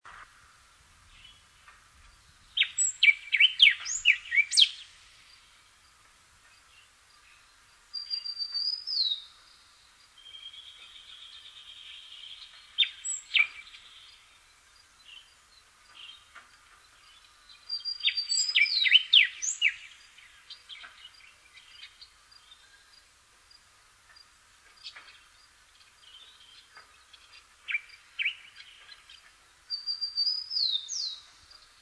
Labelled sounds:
Yellow Cardinal (Gubernatrix cristata)
- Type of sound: song
- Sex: male
- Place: Coronel Pringles, San Luis, Argentina
- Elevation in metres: 1500
- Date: 2005-12-31 09:30
- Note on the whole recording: Songs of a captive Yellow Cardinal kept in an outdoor aviary. A female was also in the aviary but it was silent